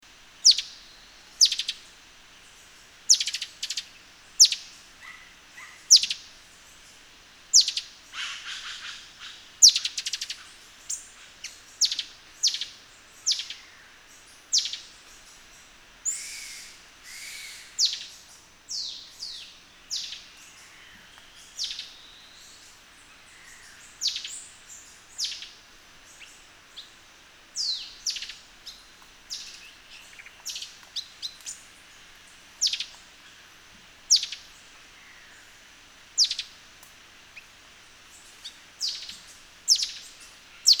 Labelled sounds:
Fulvous Shrike-Tanager (Lanio fulvus)
- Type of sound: call
- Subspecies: peruvianus
- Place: Mirador de Lumbaqui, Sucumbios, Ecuador
- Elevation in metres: 890
- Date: 2011-07-26 08:00
- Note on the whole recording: natural vocalization; calls from a male bird that was part of a large mixed flock. These calls were given when the male flew down into a short tree and foraged in the crown